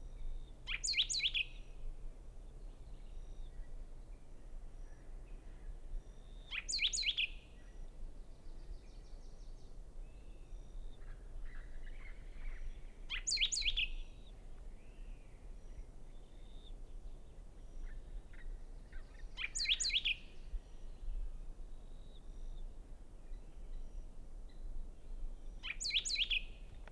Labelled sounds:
Rusty Sparrow (Aimophila rufescens)
- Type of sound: song